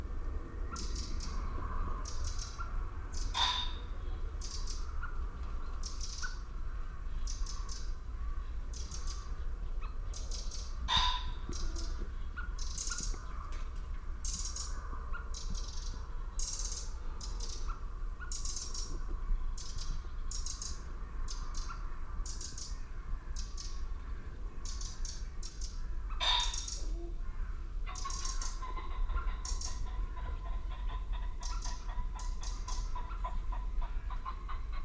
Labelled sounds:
Common Pheasant (Phasianus colchicus)
- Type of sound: call
- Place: Ryedale District (near Helperthorpe), North Yorkshire, England, United Kingdom
- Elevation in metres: 80
- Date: 2009-09-01
- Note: Pheasant call ... not filtered ... parabolic ... background noise ... recorded early morning